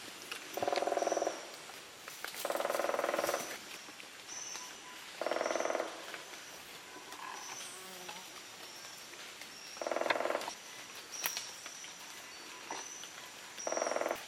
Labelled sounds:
Chestnut Woodpecker (Celeus elegans)
- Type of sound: drumming
- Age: adult
- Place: Sinop, Cascalheiras - Mato Grosso, Brazil
- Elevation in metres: 340
- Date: 2023-02-18 7:48
- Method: in the hand